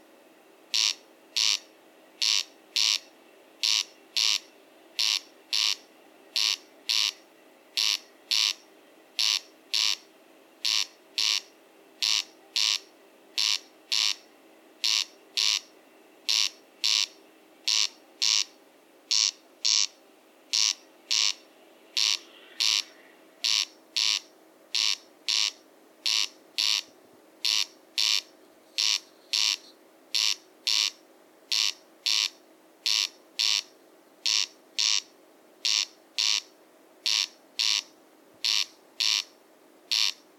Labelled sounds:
Corn Crake (Crex crex)
- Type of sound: song